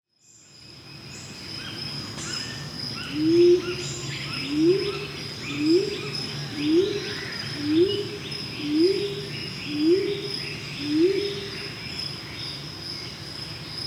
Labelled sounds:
Superb Fruit Dove (Ptilinopus superbus)
- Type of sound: song
- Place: Mona Mona, Mareeba Shire, Queensland, Australia
- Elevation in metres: 460
- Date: 2023-02-09 08:00